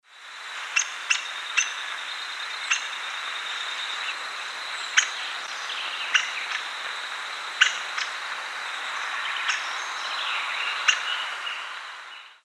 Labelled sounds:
Saffron Toucanet (Pteroglossus bailloni)
- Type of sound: song
- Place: PN Iguazu-Macuco, Misiones, Argentina
- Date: 1998-07-16